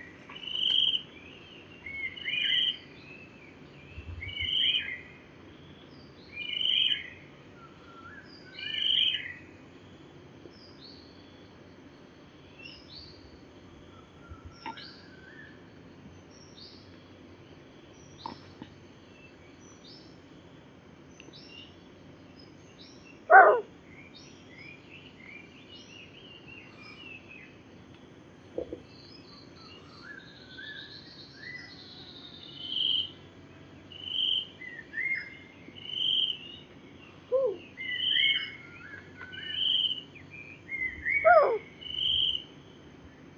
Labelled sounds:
Collared Scops Owl (Otus lettia)
- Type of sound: duet